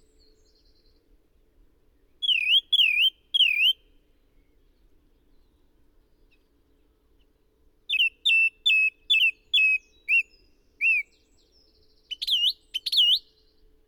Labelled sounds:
Song Thrush (Turdus philomelos)
- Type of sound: song